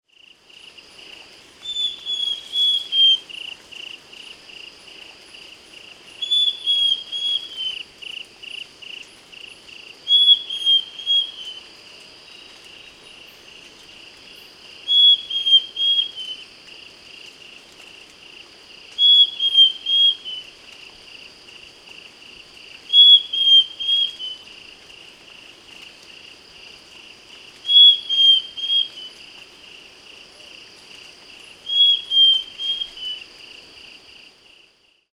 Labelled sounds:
Cordillera Azul Antbird (Myrmoderus eowilsoni)
- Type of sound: song
- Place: Plataforma, San Martin, Peru
- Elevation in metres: 1600
- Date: 2016-10-08 13:00